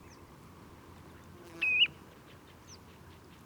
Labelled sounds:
Common Ringed Plover (Charadrius hiaticula)
- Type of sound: call
- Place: Hyllekrog, Denmark
- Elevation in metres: 0
- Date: 2010-09-12 18:16